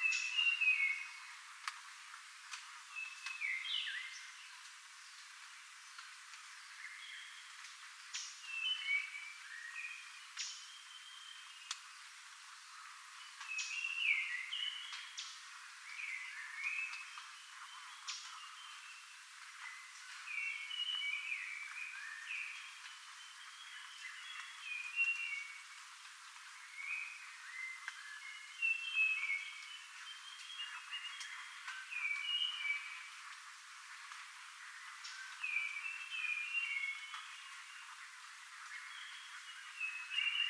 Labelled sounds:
Olive-flanked Ground Robin (Cossypha anomala)
- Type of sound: song